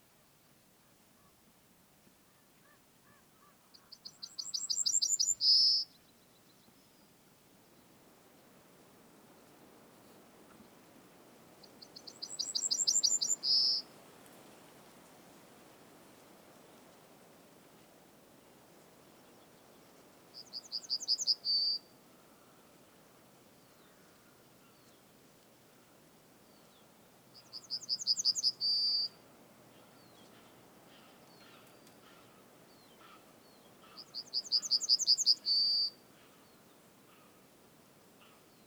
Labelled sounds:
Yellowhammer (Emberiza citrinella)
- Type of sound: song
- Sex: male
- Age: adult
- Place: Gmina Osieczna (near Osieczna), Leszno County, Greater Poland Voivodeship, Poland
- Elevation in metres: 70
- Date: 2023-03-12 08:00
- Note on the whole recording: Edge of small coniferous forest adjacent to meadows. Bird singing from a pine. No edit